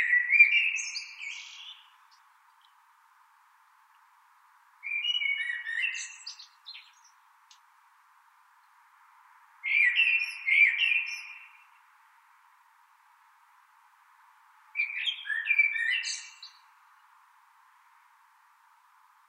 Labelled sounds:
Common Blackbird (Turdus merula)
- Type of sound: song